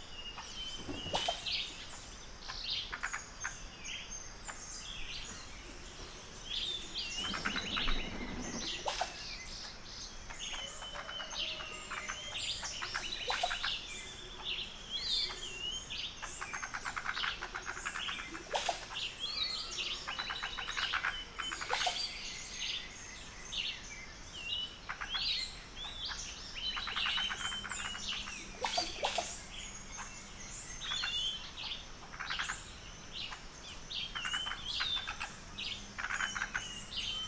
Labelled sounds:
Chestnut-headed Oropendola (Psarocolius wagleri)